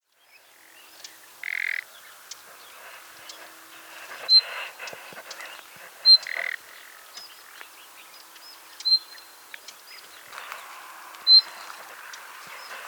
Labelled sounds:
Common Nightingale (Luscinia megarhynchos)
- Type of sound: alarm call, call
- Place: Har Hanegev Hadromi, Be'er Sheva, South District, Israel
- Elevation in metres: 400
- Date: 2016-04-13 14:38